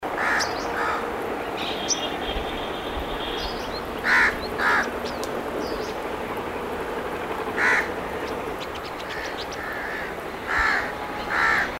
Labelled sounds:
House Crow (Corvus splendens)
- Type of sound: call
- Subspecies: zugmayeri
- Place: Sultanpur Bird Sanctuary, India
- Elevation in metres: 220
- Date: 2012-11-02 15:00